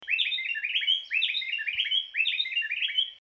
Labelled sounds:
Grey-breasted Wood Wren (Henicorhina leucophrys)
- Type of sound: song, of fast bout type
- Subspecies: hilaris
- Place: Naranjal-Cuenca road, Guayas, Ecuador
- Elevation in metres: 800
- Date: 2006-10-10